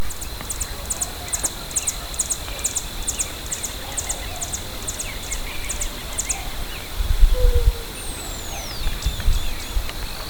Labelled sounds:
Glittering-throated Emerald (Chionomesa fimbriata)
- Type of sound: song
- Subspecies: tephrocephala
- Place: Nova Veneza, Nova Veneza, Santa Catarina, Santa Catarina, Brazil
- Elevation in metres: 130
- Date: 2014-08-18 10:30